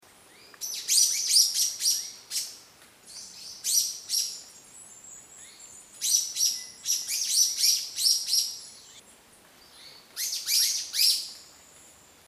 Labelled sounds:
Golden-crowned Flycatcher (Myiodynastes chrysocephalus)
- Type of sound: song
- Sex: female, male
- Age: adult
- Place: Mindo, Pichincha, Ecuador
- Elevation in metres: 2050
- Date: 2020-03-09 08:30